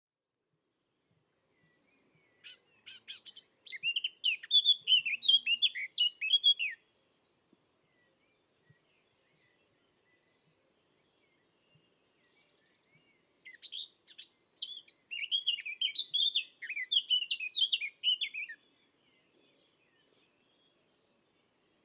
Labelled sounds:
Eurasian Blackcap (Sylvia atricapilla)
- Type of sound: song
- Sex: male
- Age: adult
- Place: Pallars Sobirà (near Farrera), Lleida, Catalunya, Spain
- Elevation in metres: 1400
- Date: 2021-06-12 07:00